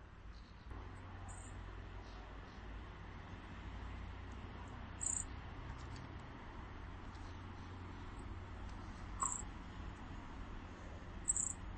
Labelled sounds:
Eurasian Nuthatch (Sitta europaea)